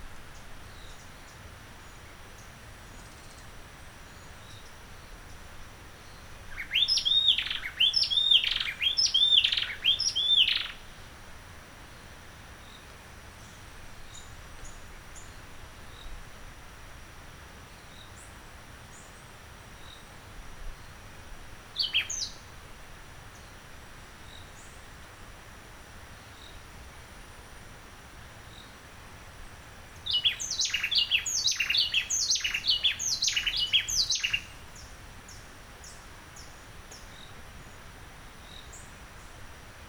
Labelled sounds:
Bay Wren (Cantorchilus nigricapillus)